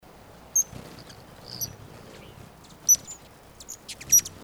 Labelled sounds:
Blue-throated Mountaingem (Lampornis clemenciae)
- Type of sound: call
- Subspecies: bessophilus
- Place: Portal, Arizona, United States
- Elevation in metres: 1400
- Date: 2013-04-24 17:20
- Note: a few squeaks hovering near a feeder